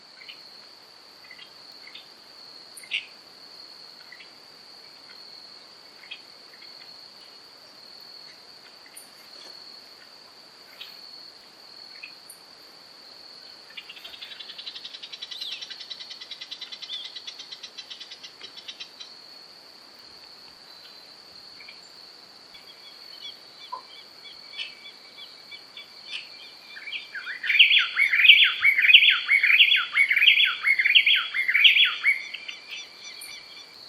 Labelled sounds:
Buff-breasted Wren (Cantorchilus leucotis)
- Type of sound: alarm call, call, song
- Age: adult
- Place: Santa Rita do Novo Destino, Goiás, Chácara Jayrson, Brazil
- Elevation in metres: 500
- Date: 2022-06-16 6:30